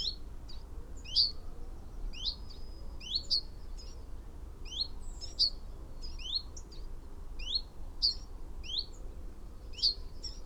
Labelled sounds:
Common Chiffchaff (Phylloscopus collybita)